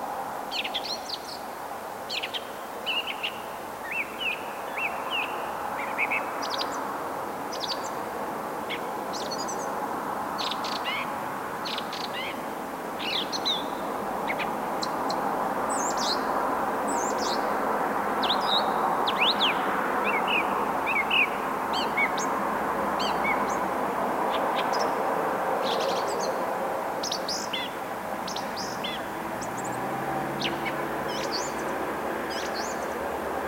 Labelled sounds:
Song Thrush (Turdus philomelos)